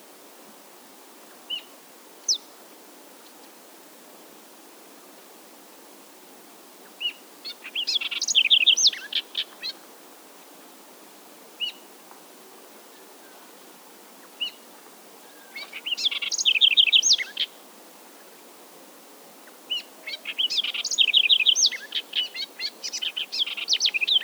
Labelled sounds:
House Wren (Troglodytes aedon)
- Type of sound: song